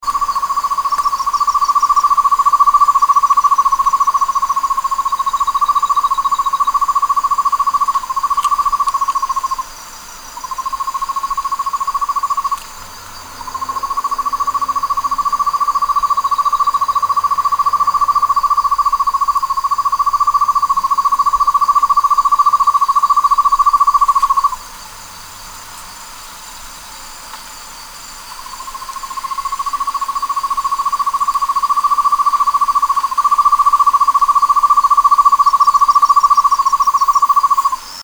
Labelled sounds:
Buff-fronted Owl (Aegolius harrisii)
- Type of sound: song
- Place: Meruoca, Ceará, Brazil
- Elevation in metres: 650
- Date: 2010-10-15 21:30